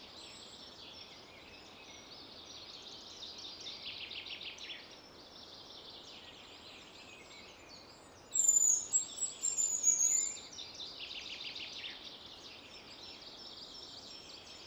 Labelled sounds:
Hazel Grouse (Tetrastes bonasia)
- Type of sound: song